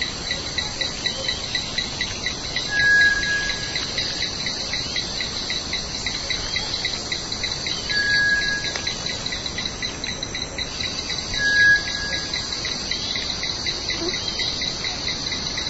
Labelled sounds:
Cinereous Tinamou (Crypturellus cinereus)